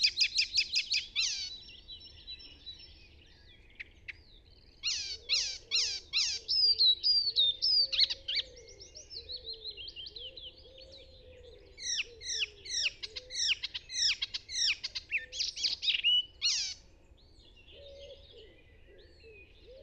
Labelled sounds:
Icterine Warbler (Hippolais icterina)